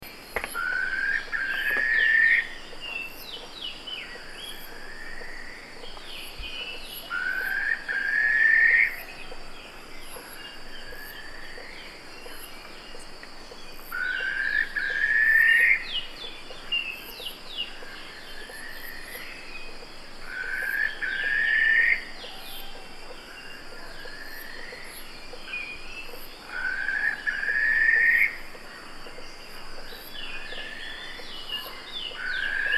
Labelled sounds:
Black-faced Pitta (Pitta anerythra)
- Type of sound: song
- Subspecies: anerythra
- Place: Isabel Island - 500m sw of Tiratonga village, Solomon Islands
- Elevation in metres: 550
- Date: 2015-09-22 05:52